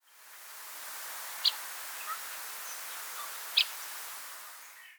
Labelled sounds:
Great Spotted Woodpecker (Dendrocopos major)
- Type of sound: call
- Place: Tessenderlo, Limburg, Flanders, Belgium
- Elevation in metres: 20
- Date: 2021-08-24 06:35